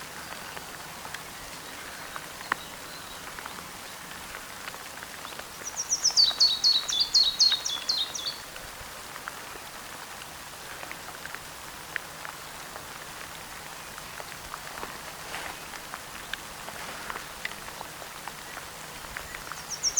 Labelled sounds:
Willow Warbler (Phylloscopus trochilus)